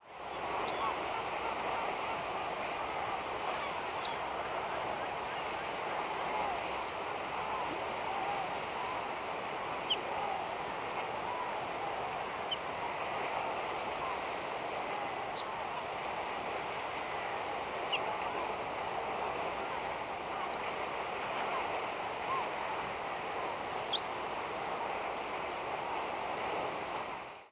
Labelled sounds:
Ortolan Bunting (Emberiza hortulana)
- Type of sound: call
- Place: Iles du Frioul, Marseille, Bouches-du-Rhône, Provence-Alpes-Côte d'Azur, France
- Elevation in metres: 40
- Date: 2020-10-06 09:30